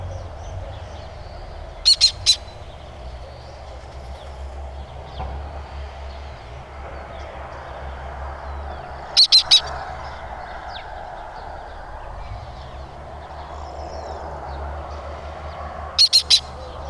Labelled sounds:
Lesser Kestrel (Falco naumanni)
- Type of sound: call, flight call
- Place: Tierra de Campos (near Vidayanes), Zamora, Castile and León, Spain
- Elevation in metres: 700
- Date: 2024-03-15 10:00